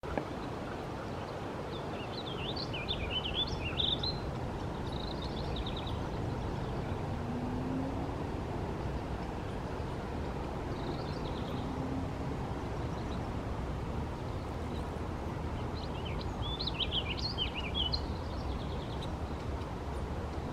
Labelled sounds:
Warbling Vireo (Vireo gilvus)
- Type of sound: song
- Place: Cattail Chorus Natural Area (near Fort Collins), Larimer County, Colorado, United States
- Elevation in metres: 1500
- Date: 2020-05-20 13:00